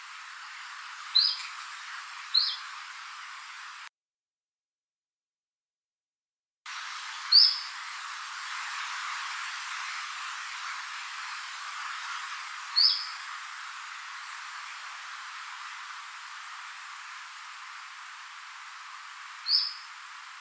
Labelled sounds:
Common Chiffchaff (Phylloscopus collybita)
- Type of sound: call